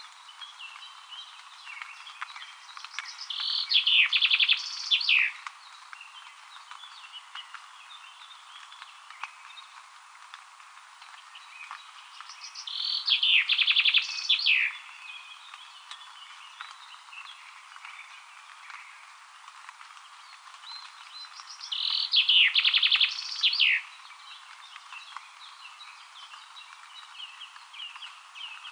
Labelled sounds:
Common Chaffinch (Fringilla coelebs)
- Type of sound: song